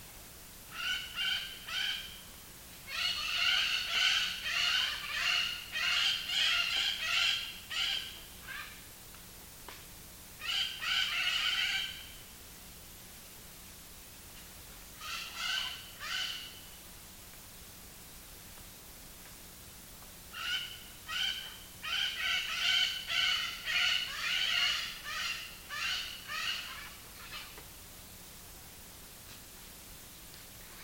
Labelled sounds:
White-capped Parrot (Pionus seniloides)